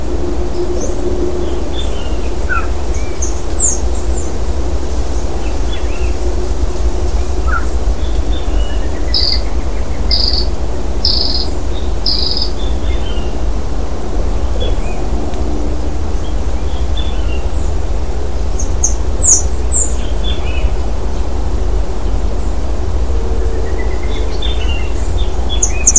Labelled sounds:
Large-billed Antwren (Herpsilochmus longirostris)
- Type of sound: song
- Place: Mundo Novo, State of Mato Grosso do Sul, Paraguay
- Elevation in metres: 220
- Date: 2020-03-12 16:20
- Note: Recording obtained with Swift automatic recorders. Binational Reserve Mbaracayu